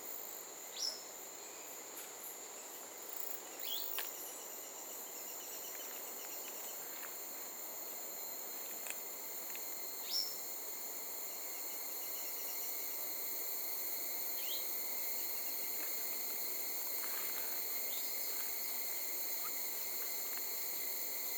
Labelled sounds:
Melanesian Whistler (Pachycephala chlorura)
- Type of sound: call